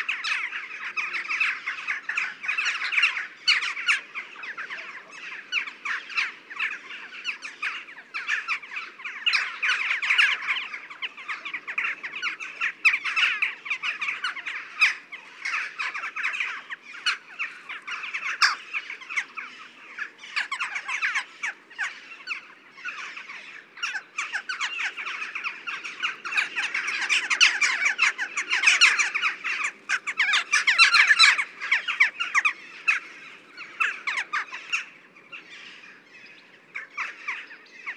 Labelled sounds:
Western Jackdaw (Coloeus monedula)
- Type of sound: call